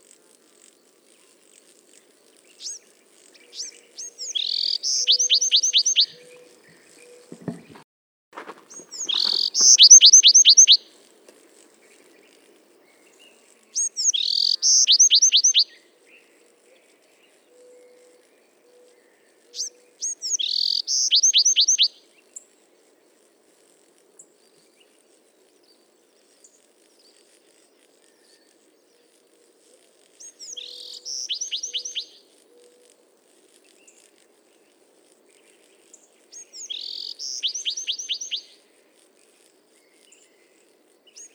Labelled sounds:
Bewick's Wren (Thryomanes bewickii)